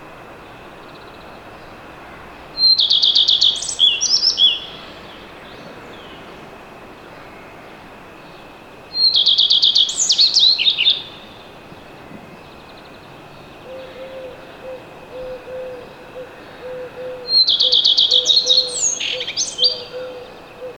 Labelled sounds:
Common Redstart (Phoenicurus phoenicurus)
- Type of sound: song